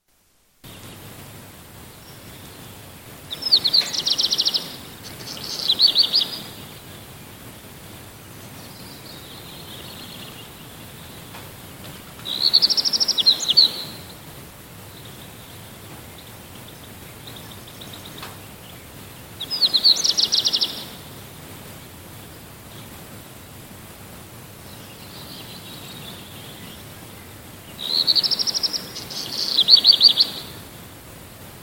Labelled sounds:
Common Redstart (Phoenicurus phoenicurus)
- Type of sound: song
- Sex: male
- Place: Tidaholm, Tidaholm Municipality, Västra Götalands län, Sweden
- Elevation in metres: 150
- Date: 2020-05-31 07:00
- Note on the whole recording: Black redstart x common redstart. Same as this: XC564359